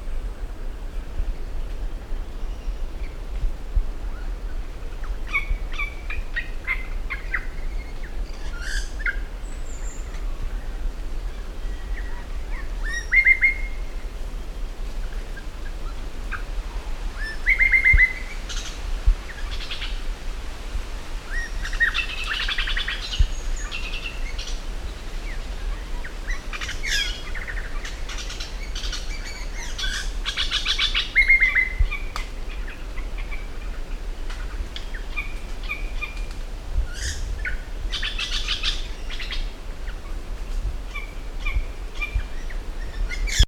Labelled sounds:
White-streaked Honeyeater (Trichodere cockerelli)
- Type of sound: call